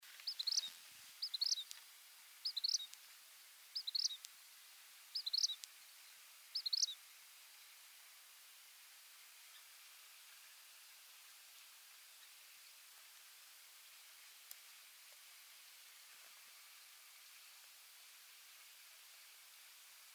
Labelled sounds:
Vermilion Flycatcher (Pyrocephalus obscurus)
- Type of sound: call, flight song, song
- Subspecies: flammeus
- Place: San Bernardino National Wildlife Refuge, Cochise County, Arizona, United States
- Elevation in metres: 1100
- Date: 2012-03-28 09:10
- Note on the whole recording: 1st in flight